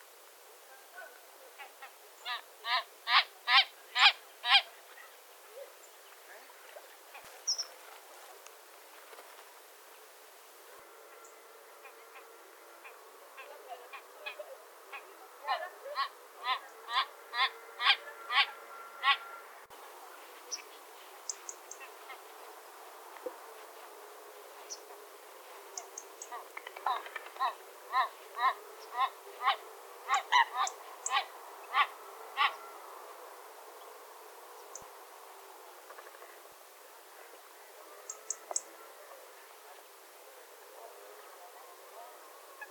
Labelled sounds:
Great Crested Grebe (Podiceps cristatus)
- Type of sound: call
- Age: adult
- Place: Momas, Pyrénées-Atlantiques, Nouvelle-Aquitaine, France
- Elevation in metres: 150
- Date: 2023-01-02 16:30
- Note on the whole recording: D'après la carte fournie par XC, cette espèce n'est pas sensée être présente sur le site. or elle y est résidente depuis plusieurs années et plusieurs dizaines de couples s'y reproduisent tous les printemps